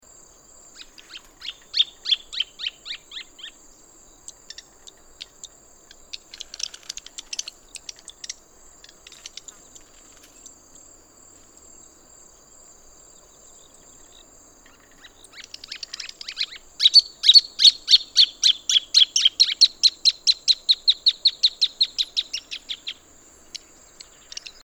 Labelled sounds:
'Mantaro Thornbird' (Phacellodomus tax)
- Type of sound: call, song
- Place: Andamarca, Junin, Peru
- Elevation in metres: 2500
- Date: 2011-09-30 16:00
- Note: song, calls, and duet from a pair of birds in response to playback